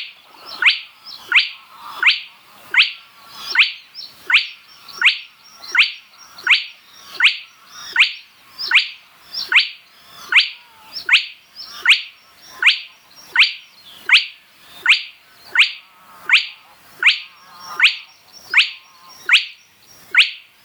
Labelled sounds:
Spotted Crake (Porzana porzana)
- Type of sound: song